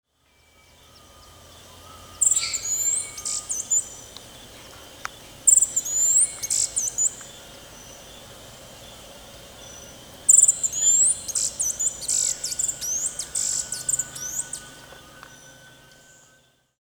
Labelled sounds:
Yellow-shouldered Grosbeak (Parkerthraustes humeralis)
- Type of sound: canto
- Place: FLONA de Carajás, Brazil
- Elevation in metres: 750
- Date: 2019-09-24 17:55